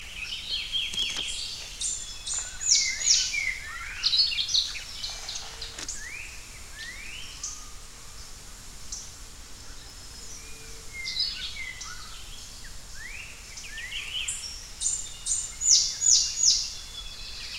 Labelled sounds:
Rusty-crowned Ground Sparrow (Melozone kieneri)
- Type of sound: song
- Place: Cerro de San Juan, Nayarit, Mexico
- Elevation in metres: 1000
- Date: 2002-04-06 10:30
- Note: ID certainty 100%. (Archiv. tape 147 side B track 14 seq. A)